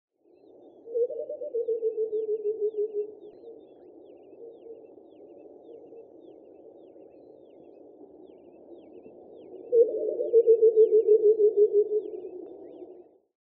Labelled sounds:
Burchell's Coucal (Centropus burchellii)
- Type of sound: song
- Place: Oribi gorge, Kwazulu-Natal, South Africa
- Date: 2014-10-31 10:00